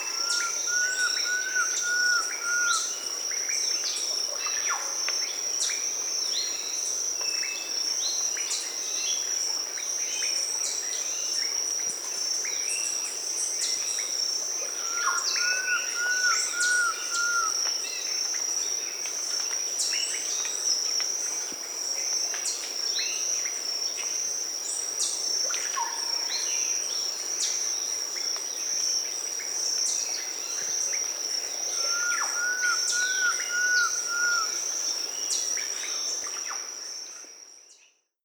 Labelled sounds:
Fasciated Antshrike (Cymbilaimus lineatus)
- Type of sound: song
- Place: Nuevo Mundo, Resguardo Indígena Jardín de la Sierra, Orito, Putumayo, Colombia
- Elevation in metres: 1200
- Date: 2019-01-03 08:00